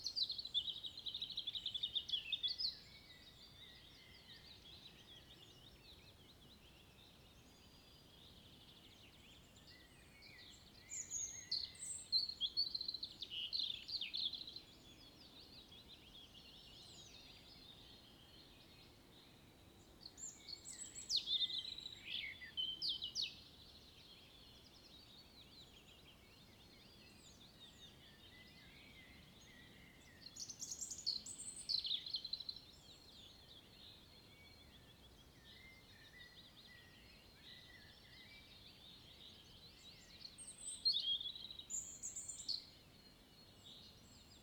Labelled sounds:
European Robin (Erithacus rubecula)
- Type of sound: song